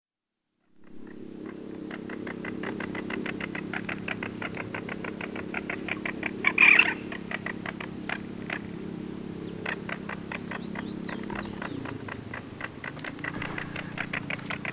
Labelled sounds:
Magnificent Frigatebird (Fregata magnificens)
- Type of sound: flight call
- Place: Hunucmá, Yucatán, Mexico
- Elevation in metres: 0
- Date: 2017-10-10 09:00
- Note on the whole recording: Low cut 100Hz Microphone parabolic Ornitronik stereo 23 inches and Recorder Zoom F4